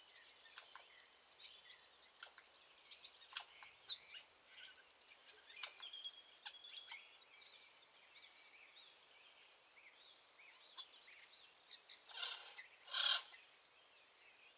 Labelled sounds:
Eurasian Jay (Garrulus glandarius)